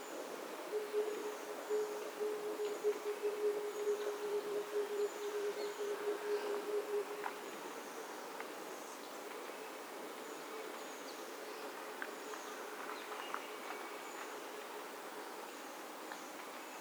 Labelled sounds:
Tambourine Dove (Turtur tympanistria)
- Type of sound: song